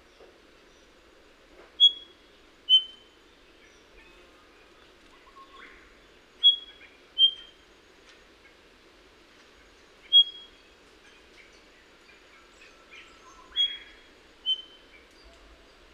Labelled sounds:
Grey Whistler (Pachycephala simplex)
- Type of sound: song